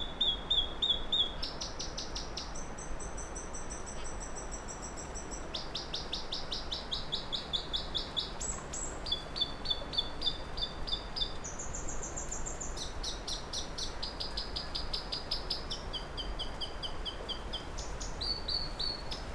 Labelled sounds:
South Island Robin (Petroica australis)
- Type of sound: song